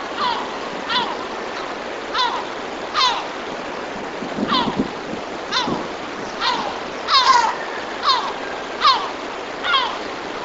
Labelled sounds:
Yellow-legged Gull (Larus michahellis)